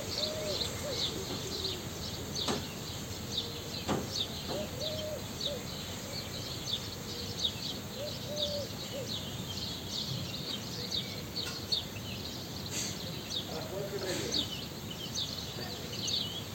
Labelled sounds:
Common Wood Pigeon (Columba palumbus)
- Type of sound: song